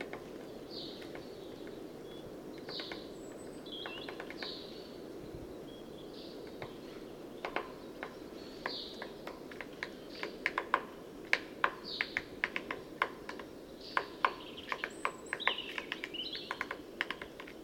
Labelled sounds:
Lesser Spotted Woodpecker (Dryobates minor)